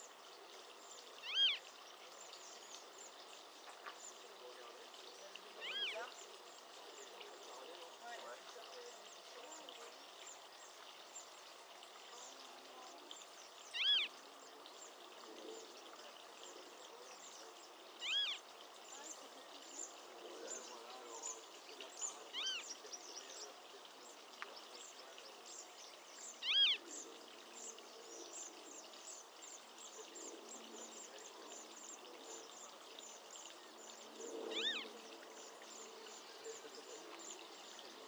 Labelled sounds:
Western Marsh Harrier (Circus aeruginosus)
- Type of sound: song
- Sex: male
- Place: Arrondissement de Perpignan (near Salses-le-Château), Pyrénées-Orientales, Occitanie, France
- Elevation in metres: 0
- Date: 2022-05-12 08:41